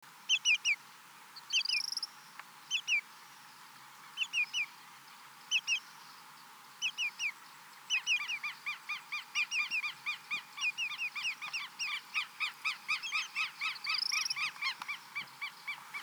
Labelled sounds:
Greater Yellowlegs (Tringa melanoleuca)
- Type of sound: flight call
- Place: Iturama, Iturama, Minas Gerais, Brazil
- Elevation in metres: 480
- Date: 2021-03-18 07:00